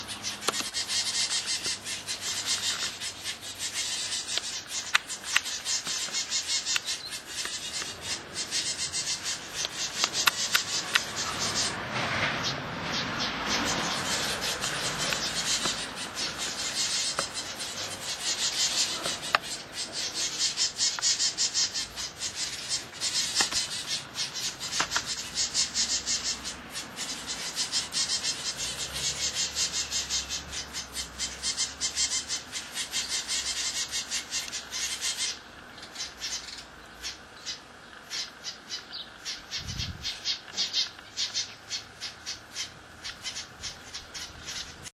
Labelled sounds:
Double-barred Finch (Stizoptera bichenovii)
- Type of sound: call
- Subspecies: bichenovii
- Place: Tamworth, NSW, Australia
- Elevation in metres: 405
- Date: 2011-10-20
- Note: begging calls from 4 recently fledged chicks as fed by adult bird